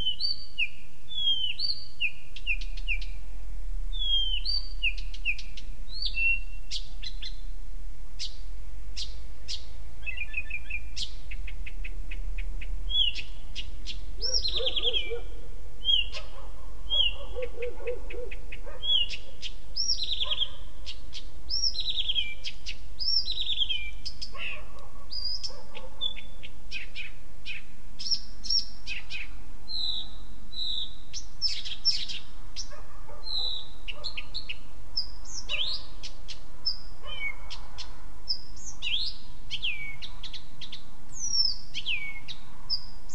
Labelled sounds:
Blyth's Reed Warbler (Acrocephalus dumetorum)
- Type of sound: song